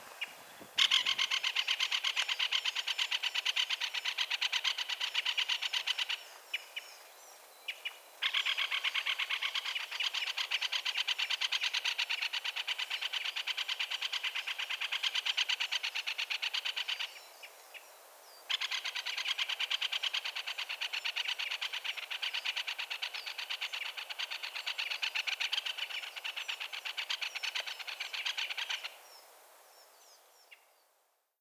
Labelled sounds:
Great Spotted Woodpecker (Dendrocopos major)
- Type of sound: alarm call, call
- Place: Grünenbergpass, Bern, Switzerland
- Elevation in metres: 1600
- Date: 2021-03-22 11:00